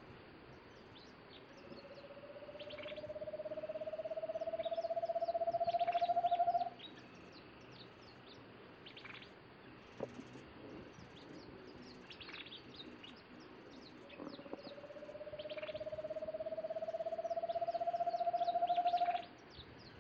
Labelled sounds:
Undulated Antpitta (Grallaria squamigera)
- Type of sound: song